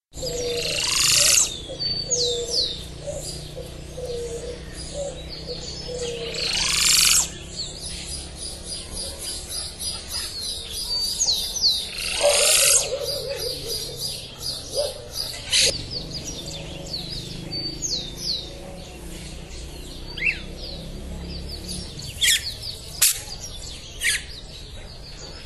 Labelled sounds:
Red-rumped Cacique (Cacicus haemorrhous)
- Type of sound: song
- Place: Artigas, Uruguay
- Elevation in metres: 60
- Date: 2015-11-27 16:00